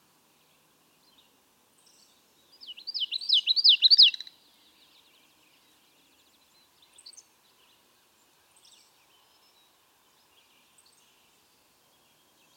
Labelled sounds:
Common Yellowthroat (Geothlypis trichas)
- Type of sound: song